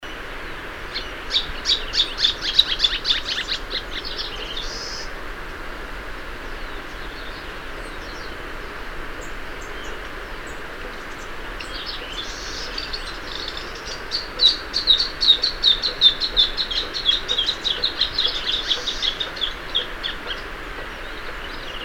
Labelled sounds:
'Mantaro Thornbird' (Phacellodomus tax)
- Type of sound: duet, song
- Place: Acobamba 11°46'S - 74°47'W, Huancayo, Peru
- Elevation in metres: 2318
- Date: 2007-05-25